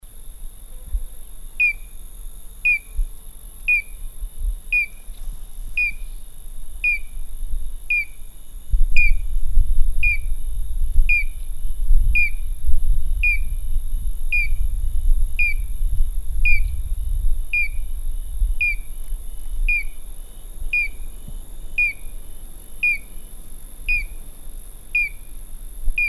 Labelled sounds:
Collared Crescentchest (Melanopareia torquata)
- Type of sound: song
- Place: Chapada dos Guimaraes, MT, Brazil
- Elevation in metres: 800
- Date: 2008-10-27 15:33